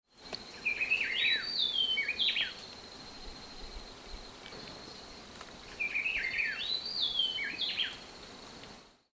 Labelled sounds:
Spot-breasted Wren (Pheugopedius maculipectus)
- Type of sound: song
- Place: Reserva de Vida Silvestre El Armado, Olancho, Honduras
- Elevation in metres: 1900
- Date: 2013-05-08 15:30